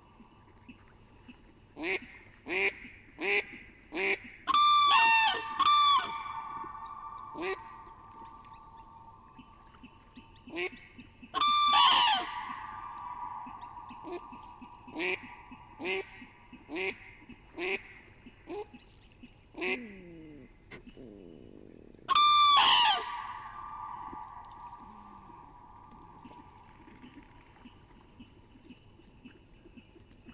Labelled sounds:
Common Crane (Grus grus)
- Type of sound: song